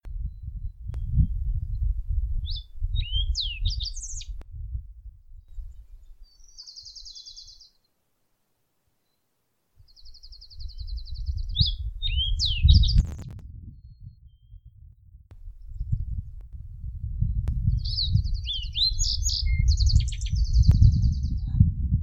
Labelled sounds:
Sooty Fox Sparrow (Passerella unalaschcensis)
- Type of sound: song
- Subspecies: sinuosa
- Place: above Archangel Trailhead, Matanuska-Susitna, Alaska, United States
- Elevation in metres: 900
- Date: 2017-05-28 10:25
- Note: sinuosa 8 for the day